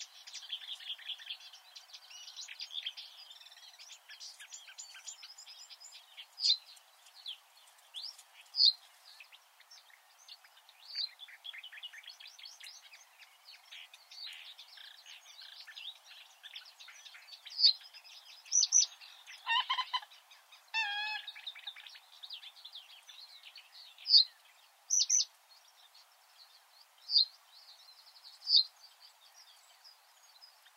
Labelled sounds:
Marsh Warbler (Acrocephalus palustris)
- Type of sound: song